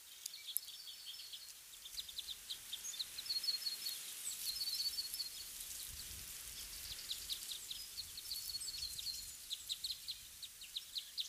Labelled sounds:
Red Crossbill (Loxia curvirostra)